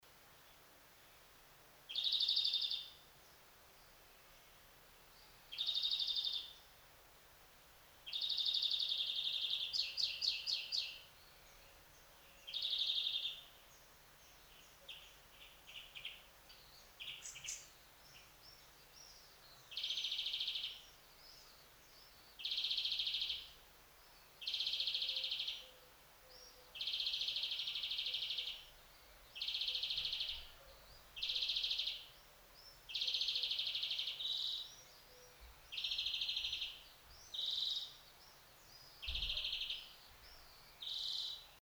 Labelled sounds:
European Greenfinch (Chloris chloris)
- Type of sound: song
- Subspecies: aurantiiventris
- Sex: male
- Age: adult
- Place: Córdoba, Córdoba, Andalucía, Spain
- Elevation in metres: 130
- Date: 2018-03-26
- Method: in the hand
- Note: Cantando en la antena de mi edificio. La razón de que tantas especies de aves frecuenten mi patio es que cerca hay un gran palacio con una zona ajardinada